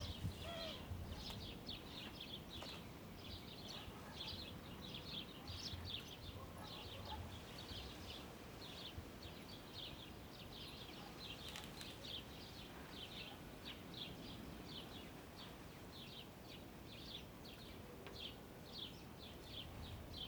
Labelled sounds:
House Sparrow (Passer domesticus)
- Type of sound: call
- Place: Cut Bank, Glacier County, Montana, United States
- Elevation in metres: 1100
- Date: 2016-06-07 19:19